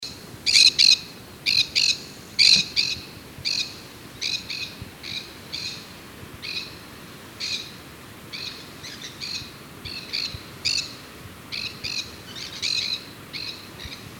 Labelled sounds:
El Oro Parakeet (Pyrrhura orcesi)
- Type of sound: flight call
- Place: Guayas: above Naranjal on Molleturo road, Ecuador
- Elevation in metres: 890
- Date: 1990-09-27